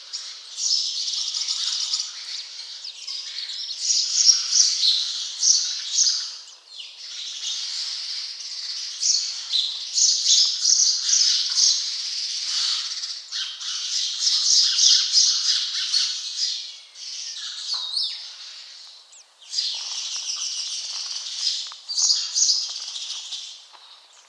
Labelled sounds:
Spanish Sparrow (Passer hispaniolensis)
- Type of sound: alarm call, call
- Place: Aljarafe (near Isla Mayor), Sevilla, Andalucía, Spain
- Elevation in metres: 0
- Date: 2018-05-07 09:00